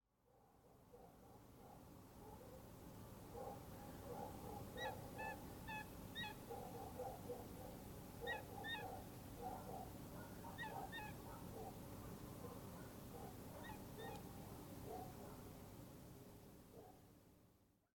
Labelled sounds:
Eurasian Coot (Fulica atra)
- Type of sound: nocturnal flight call
- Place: Villa Mattoni, TE, Italy
- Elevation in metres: 260
- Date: 2022-02-12 01:30